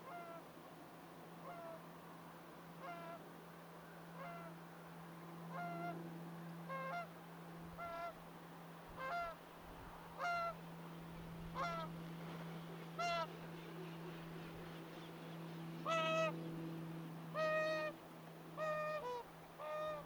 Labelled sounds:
Whooper Swan (Cygnus cygnus)
- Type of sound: flight call